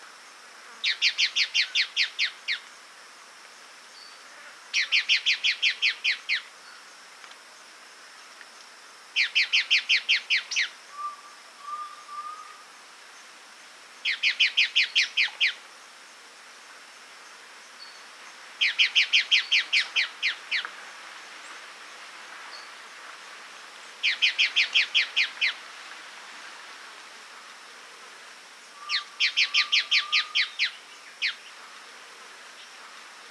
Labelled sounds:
Fuscous Flycatcher (Cnemotriccus fuscatus)
- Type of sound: call